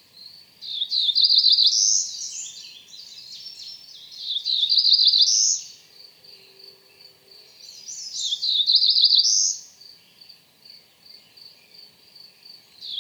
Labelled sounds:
Cerulean Warbler (Setophaga cerulea)
- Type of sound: song